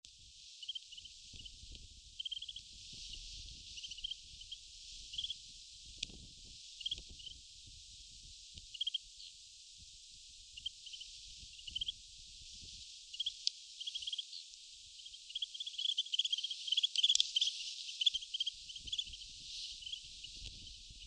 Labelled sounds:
Snow Bunting (Plectrophenax nivalis)
- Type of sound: call, flight call
- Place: Gralhas (near Padornelos), Montalegre, Vila Real District, Portugal
- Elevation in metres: 1500
- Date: 2023-11-18 11:00